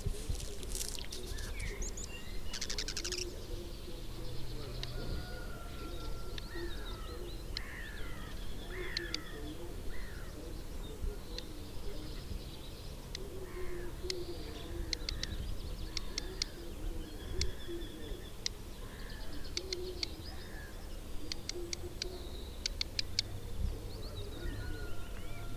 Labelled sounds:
Black Redstart (Phoenicurus ochruros)